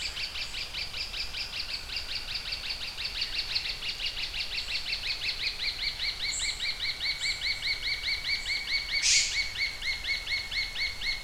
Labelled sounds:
Planalto Woodcreeper (Dendrocolaptes platyrostris)